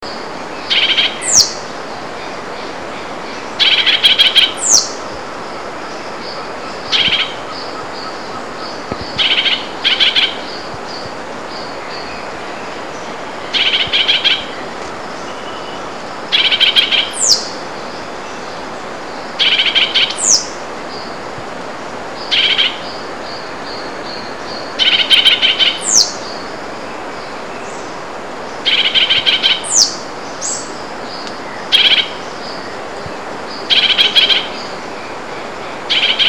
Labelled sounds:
Green-chinned Euphonia (Euphonia chalybea)
- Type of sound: call
- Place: Reserva Ecológica de Guapiaçu, RJ, Brazil
- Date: 2007-08-14 10:00
- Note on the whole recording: Call after playback